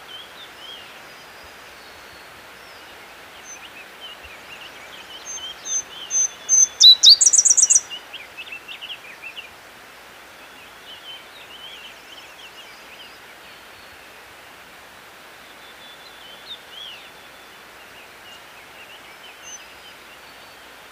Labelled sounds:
Indian Blue Robin (Larvivora brunnea)
- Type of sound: song